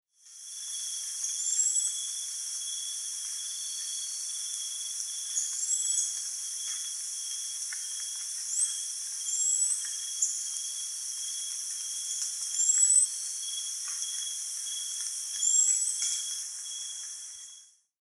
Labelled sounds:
Orange-breasted Fruiteater (Pipreola jucunda)
- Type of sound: call
- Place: RNA Las Tangaras near Carmen del Atrato, Antioquia, Colombia
- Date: 2011-02-08 16:00